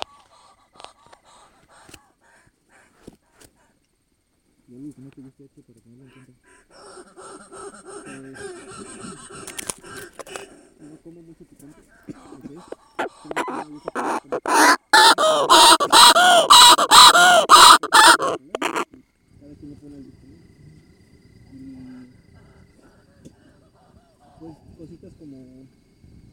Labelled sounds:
Townsend's Shearwater (Puffinus auricularis)
- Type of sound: call